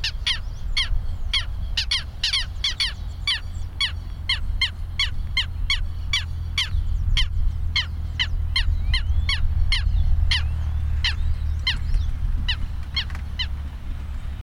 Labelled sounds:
Southern Lapwing (Vanellus chilensis)
- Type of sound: song